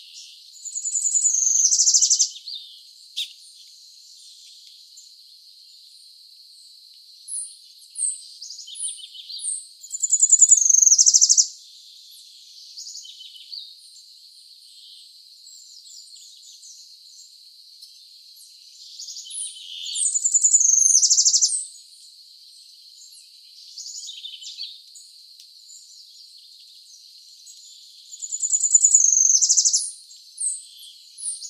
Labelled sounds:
Tropical Parula (Setophaga pitiayumi)
- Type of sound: song
- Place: Mindo, Pichincha, Ecuador
- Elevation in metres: 1200
- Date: 2015-04-11 07:30